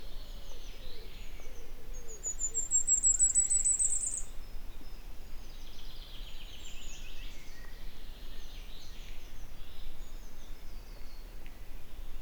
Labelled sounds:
Common Firecrest (Regulus ignicapilla)
- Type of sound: song
- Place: Waldeck-Frankenberg (near Edertal), Kassel, Hessen, Germany
- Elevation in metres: 500
- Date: 2019-04-05 17:00